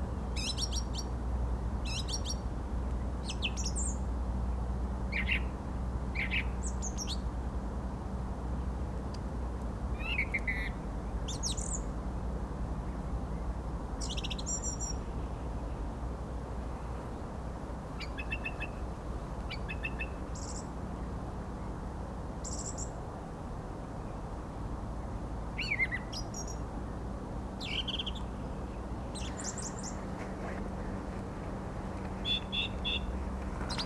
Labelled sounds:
Song Thrush (Turdus philomelos)
- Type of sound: song